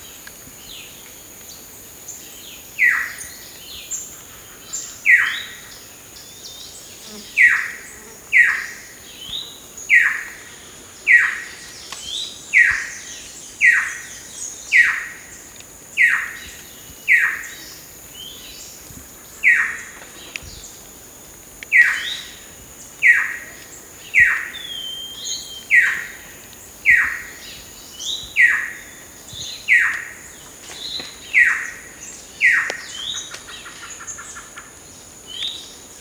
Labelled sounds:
Rosy Thrush-tanager (Rhodinocichla rosea)
- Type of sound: call
- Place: La Chunga Trail, Panama
- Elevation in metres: 30
- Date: 2022-03-08 15:22